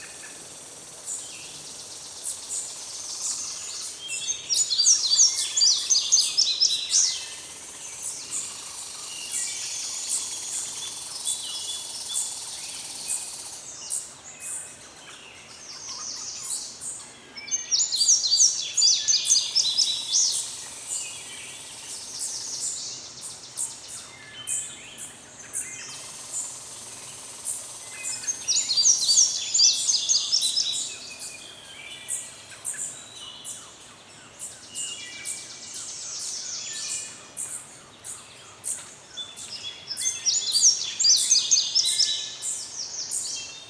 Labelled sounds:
Indigo Bunting (Passerina cyanea)
- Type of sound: song